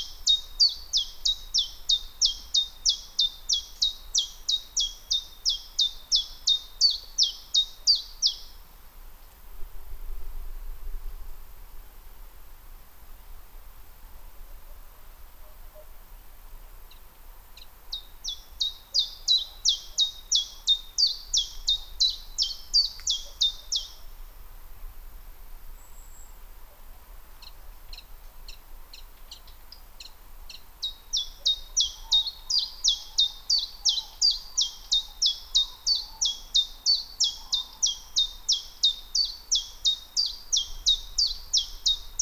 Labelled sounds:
Common Chiffchaff (Phylloscopus collybita)
- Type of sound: song